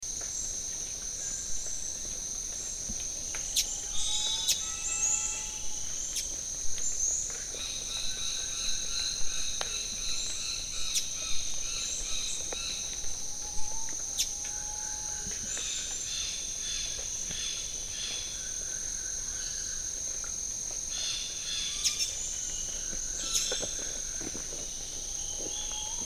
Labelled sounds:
Orange-tufted Spiderhunter (Arachnothera flammifera)
- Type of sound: call
- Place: PICOP, Bislig, Mindanao, Philippines
- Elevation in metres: 160
- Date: 2001-02-10 07:42
- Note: Listen for the somewhat nasal "chip" calls